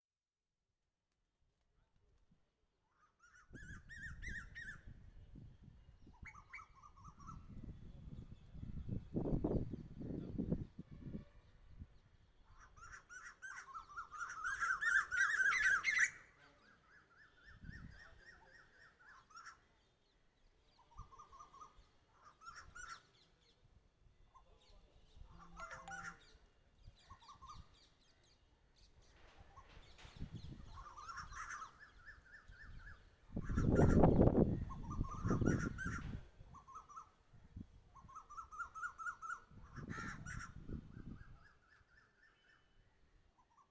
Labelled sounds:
Asian Koel (Eudynamys scolopaceus)
- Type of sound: call
- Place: Thanjavur Railway Station Back Entrance, India
- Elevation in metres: 60
- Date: 2020-06-05 06:00